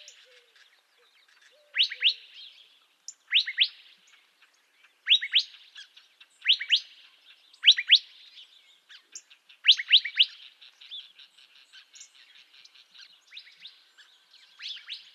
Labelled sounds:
Curve-billed Thrasher (Toxostoma curvirostre)
- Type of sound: call